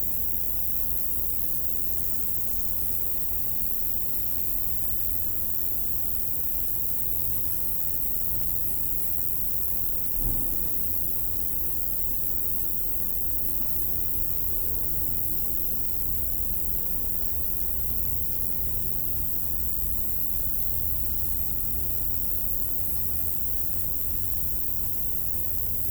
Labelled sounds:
Roesel’s Bush-cricket (Roeseliana roeselii)
- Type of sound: calling song